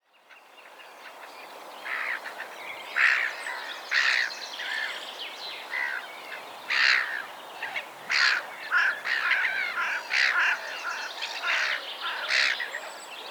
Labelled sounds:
Black-headed Gull (Chroicocephalus ridibundus)
- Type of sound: call
- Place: Östersundom, Helsinki, Uusimaa, Finland
- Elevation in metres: 0
- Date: 2021-04-22 10:15